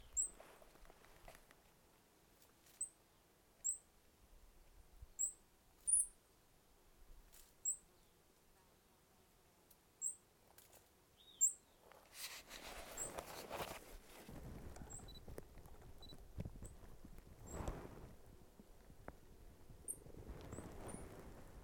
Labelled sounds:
Sooty-capped Bush Tanager (Chlorospingus pileatus)
- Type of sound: call
- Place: Volcan Irazu National Park, Costa Rica
- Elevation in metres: 3400
- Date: 2019-03-10 07:00